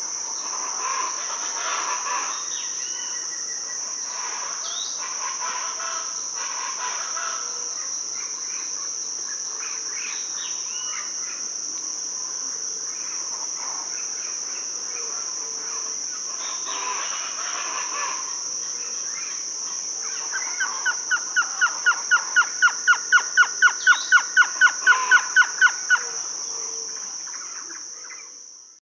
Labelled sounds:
Blue-crowned Trogon (Trogon curucui)
- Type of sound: song